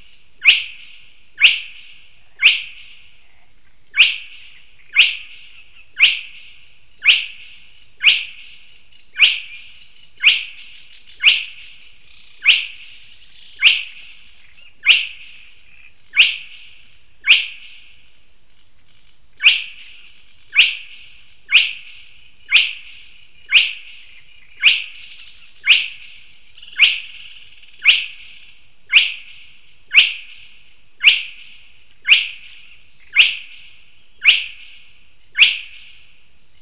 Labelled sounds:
Spotted Crake (Porzana porzana)
- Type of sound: song